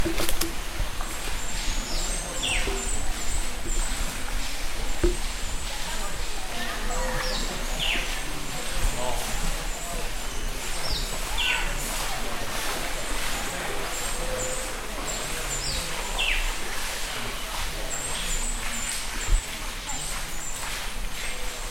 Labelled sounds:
Buff-breasted Wren (Cantorchilus leucotis)
- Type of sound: call
- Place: Quebrada Valencia, Guachaca river, Santa Marta, Magdalena, Colombia
- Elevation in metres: 120
- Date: 2017-01-04 08:00
- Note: One male seen and heard on forest edge of lowland forest undergrown. Recording distance was 15 meters. Different individual from XC380723 and XC353404